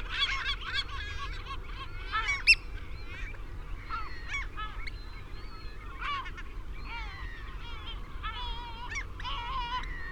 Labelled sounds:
Eurasian Oystercatcher (Haematopus ostralegus)